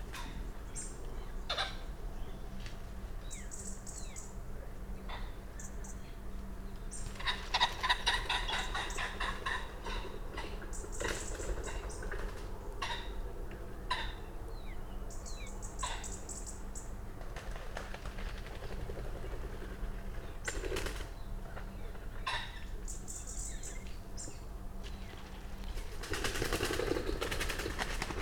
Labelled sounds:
Common Pheasant (Phasianus colchicus)